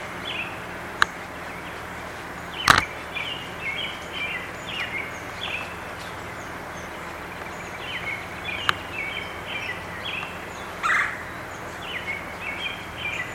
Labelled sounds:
Red-bellied Woodpecker (Melanerpes carolinus)
- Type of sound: call